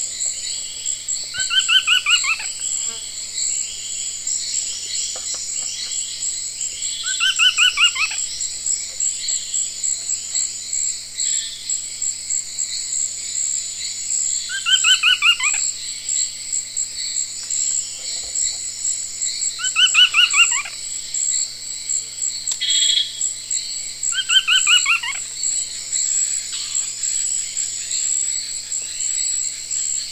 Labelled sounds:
Buff-throated Foliage-gleaner (Automolus ochrolaemus)
- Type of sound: song
- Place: Fazenda Rancho Grande, Rondonia, Brazil
- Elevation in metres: 200
- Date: 1993-11-13